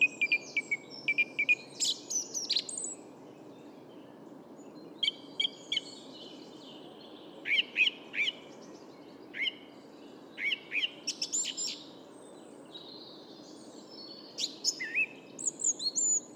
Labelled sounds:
Song Thrush (Turdus philomelos)
- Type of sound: song